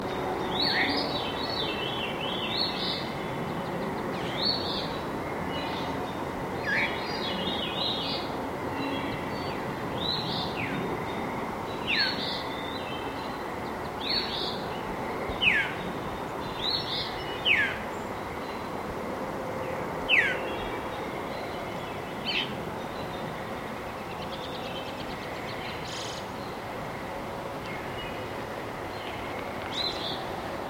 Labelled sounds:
Eastern Phoebe (Sayornis phoebe)
- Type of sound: song
- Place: Quarry Road, Waterville, Kennebec County, Maine, United States
- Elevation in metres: 50
- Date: 2016-06-19 20:48
- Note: Recorded at dusk in an area with conifers (mostly eastern white pine and eastern hemlock) and deciduous hardwoods. There's a river about 100 m to the west. Equipment: Sony PCM-M10 and a Sennheiser MKE-400. Modifications to the file: cropped